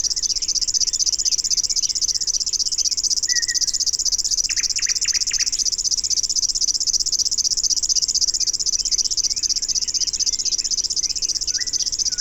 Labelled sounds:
River Warbler (Locustella fluviatilis)
- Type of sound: song